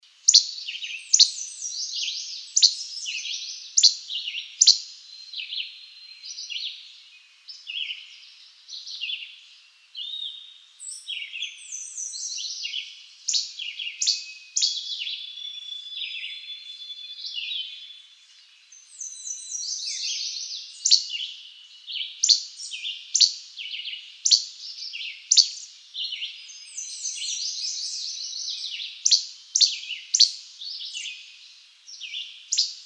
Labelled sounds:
Least Flycatcher (Empidonax minimus)
- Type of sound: song
- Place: Swan Lake Provincial Park, British Columbia, Canada
- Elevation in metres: 750
- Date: 2014-06-14 05:07